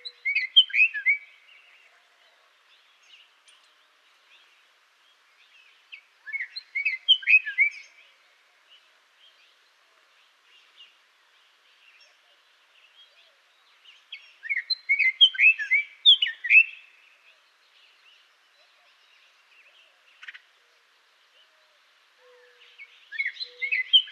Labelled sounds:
Scott's Oriole (Icterus parisorum)
- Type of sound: song